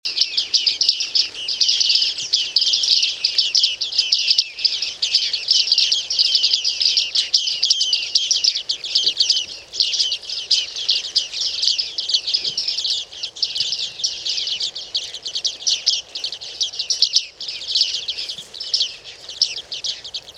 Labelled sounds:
Bearded Reedling (Panurus biarmicus)
- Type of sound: alarm call, call
- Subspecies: biarmicus
- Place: Uisge Tatha, Errol, Perth and Kinross, Scotland, United Kingdom
- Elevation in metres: 10
- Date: 2021-12-21 10:00